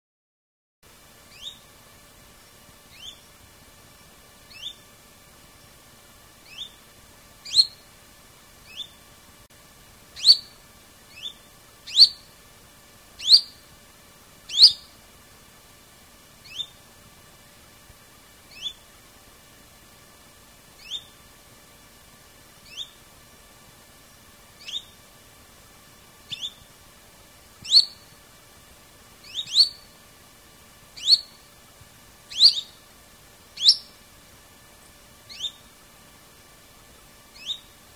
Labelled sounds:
Yellow-olive Flatbill (Tolmomyias sulphurescens)
- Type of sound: call